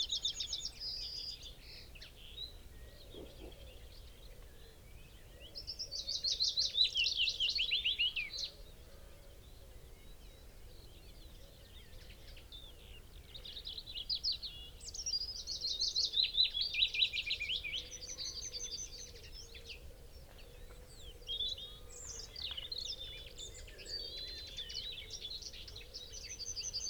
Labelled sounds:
Willow Warbler (Phylloscopus trochilus)
- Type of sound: song